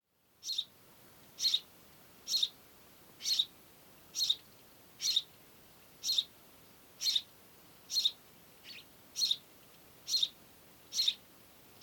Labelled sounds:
House Sparrow (Passer domesticus)
- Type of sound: song
- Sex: male
- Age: adult
- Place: Flakstad, Nordland, Norway
- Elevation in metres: 10
- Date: 2021-07-22 12:30